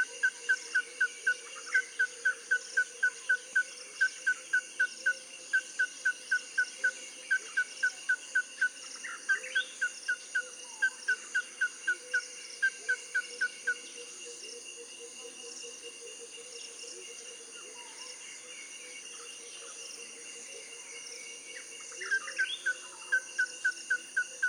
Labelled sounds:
Yellow-throated Tinkerbird (Pogoniulus subsulphureus)
- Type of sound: song